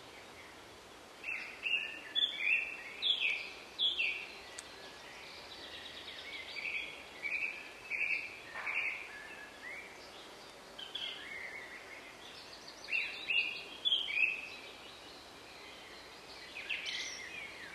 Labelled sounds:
Song Thrush (Turdus philomelos)
- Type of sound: song